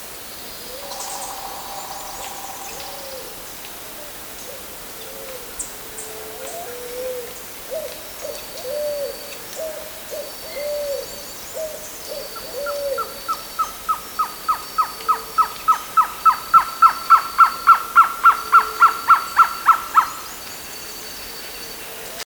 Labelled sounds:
Surucua Trogon (Trogon surrucura)
- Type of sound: canto/song